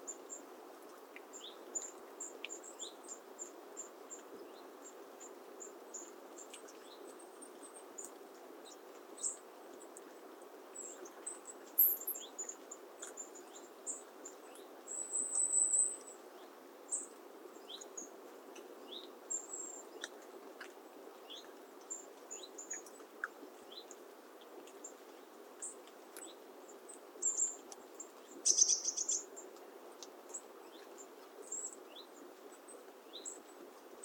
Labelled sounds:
Common Firecrest (Regulus ignicapilla)